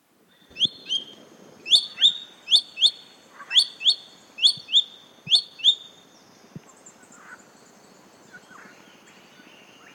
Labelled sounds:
Variable Goshawk (Accipiter hiogaster)
- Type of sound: call
- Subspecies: sylvestris
- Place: Mausambi - near Maurole, Kabupaten Ende, Nusa Tenggara Timur, Indonesia
- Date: 1998-09-03
- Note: Some treatments maintain "Tenggara Goshawk" as monotypic species based on size. (more genetic, vocal and morphological research required). [p.174, Birds of the Indonesian archipelago]